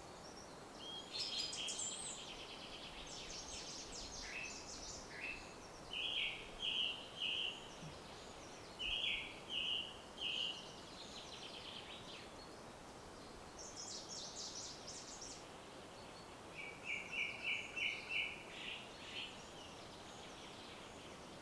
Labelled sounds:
Song Thrush (Turdus philomelos)
- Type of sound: song